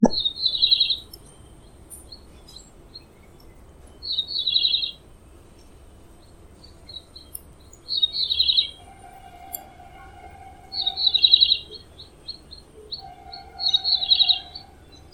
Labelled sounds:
Yellow-bellied Prinia (Prinia flaviventris)
- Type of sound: call
- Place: Dankuni, Hooghly, West Bengal, India
- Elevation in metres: 10
- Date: 2019-07-07 08:30